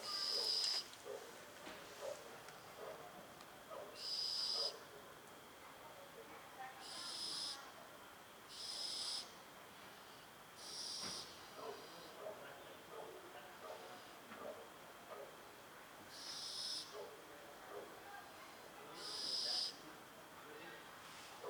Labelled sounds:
Western Barn Owl (Tyto alba)